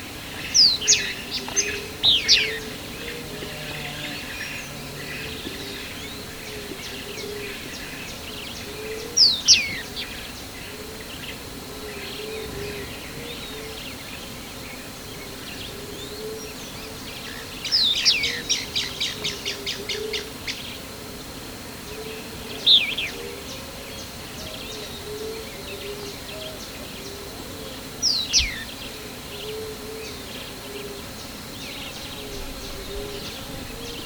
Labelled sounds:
Greenish Elaenia (Myiopagis viridicata)
- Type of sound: calls